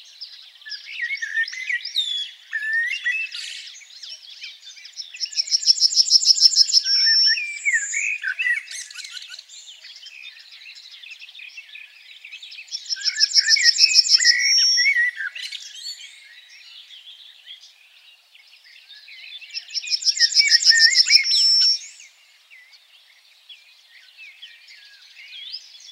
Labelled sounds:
Yellowhammer (Emberiza citrinella)
- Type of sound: song